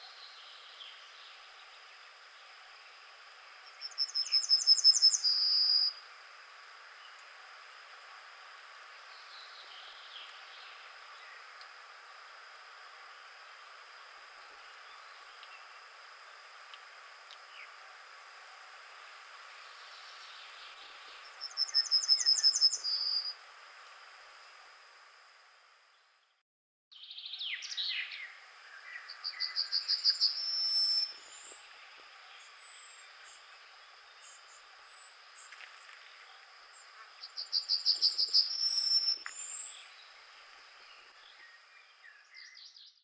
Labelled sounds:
Yellowhammer (Emberiza citrinella)
- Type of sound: song